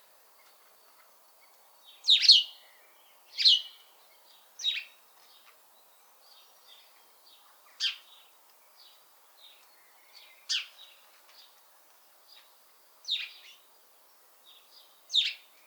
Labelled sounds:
House Sparrow (Passer domesticus)
- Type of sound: song